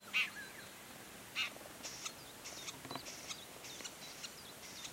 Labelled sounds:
Red-backed Shrike (Lanius collurio)
- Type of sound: alarm call
- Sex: male
- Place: Prijestonica Cetinje, Montenegro
- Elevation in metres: 950
- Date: 2018-05-06 07:00